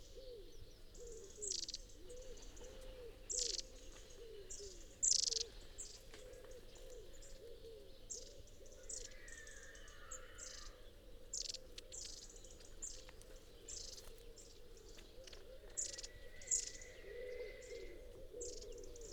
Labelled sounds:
Long-tailed Tit (Aegithalos caudatus)
- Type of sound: call
- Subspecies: rosaceus
- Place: Ryedale District (near Helperthorpe), North Yorkshire, England, United Kingdom
- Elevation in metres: 80
- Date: 2018-07-04 06:39
- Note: Long-tailed tit call ... not filtered ... parabolic ... background noise